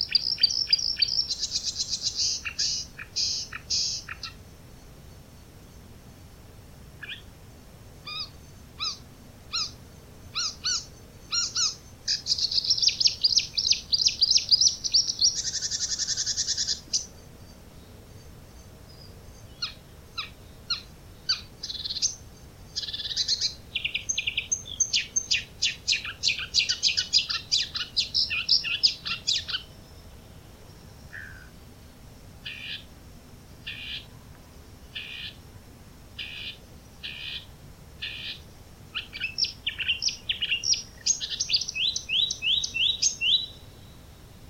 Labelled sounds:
Marsh Warbler (Acrocephalus palustris)
- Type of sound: song